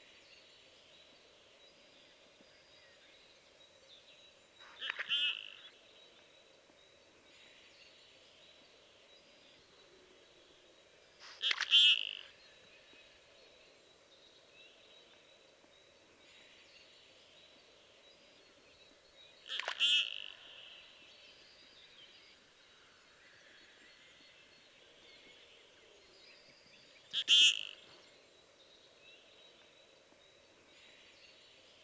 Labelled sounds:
Common Goldeneye (Bucephala clangula)
- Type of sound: song